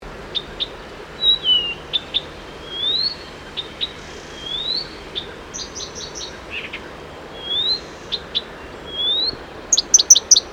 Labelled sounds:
Blyth's Reed Warbler (Acrocephalus dumetorum)
- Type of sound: song
- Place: Canal Road (NW bound) (near Port Elphinstone), Aberdeenshire, Scotland, United Kingdom
- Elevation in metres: 60
- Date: 2015-07-27 04:30
- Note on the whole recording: MP3 from longer series of .WAV recordings. Unpaired bird singing in spruces along overgrown bank of river